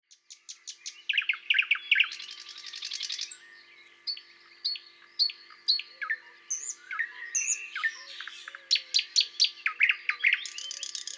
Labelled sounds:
Thrush Nightingale (Luscinia luscinia)
- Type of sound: call, song
- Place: Skogsby, Mörbylånga Municipality, Kalmar län, Sweden
- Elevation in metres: 40
- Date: 2022-05-22 17:35